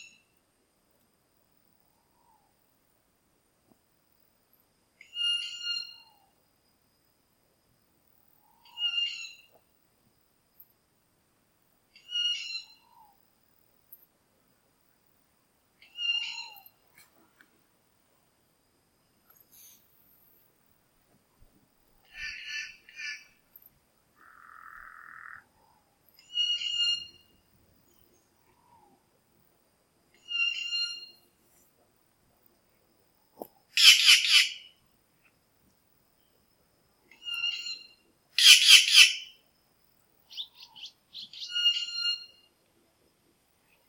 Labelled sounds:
Inca Jay (Cyanocorax yncas)